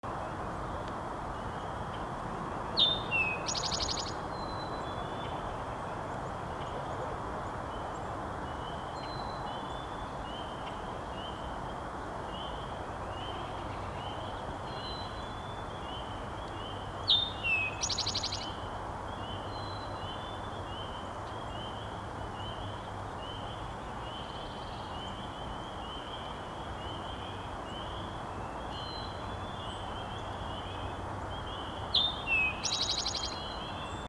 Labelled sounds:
Eastern Towhee (Pipilo erythrophthalmus)
- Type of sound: song
- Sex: male
- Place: Wildcat Falls Conservation Area, Merrimack, New Hampshire, United States
- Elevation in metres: 60
- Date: 2018-04-28 18:30
- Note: Individual was sitting on a sapling branch in the parking lot, allowed close views. Sang for the entire duration of the visit